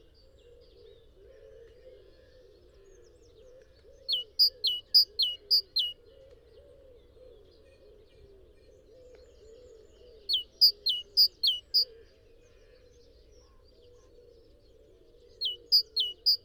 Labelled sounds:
Great Tit (Parus major)
- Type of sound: song